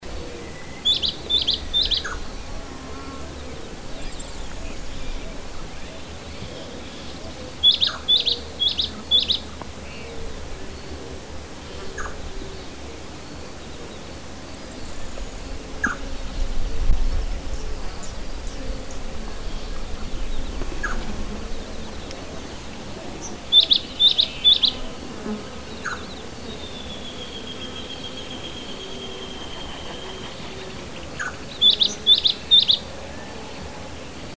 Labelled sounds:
Masked Gnatcatcher (Polioptila dumicola)
- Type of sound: song
- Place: La Rioja: RP 25 (3), Argentina
- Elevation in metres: 331
- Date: 2019-11-01 07:17